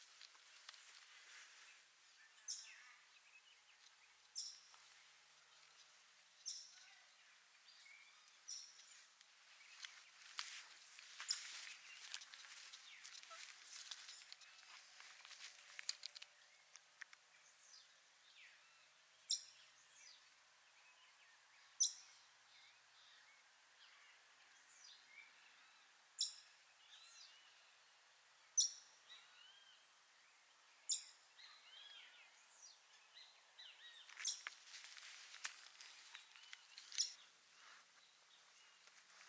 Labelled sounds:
Social Flycatcher (Myiozetetes similis)
- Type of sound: call
- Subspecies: columbianus
- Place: San Carlos, Córdoba, Colombia
- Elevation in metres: 10
- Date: 2016-05-09 13:15
- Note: Calling from a perch on a ground level water trough near second growth vegetation in a region of grassland savannah and cattle pastures. Original recording filtered